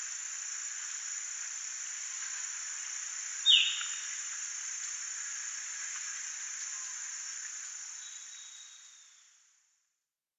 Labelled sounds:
Ringed Antpipit (Corythopis torquatus)
- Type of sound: song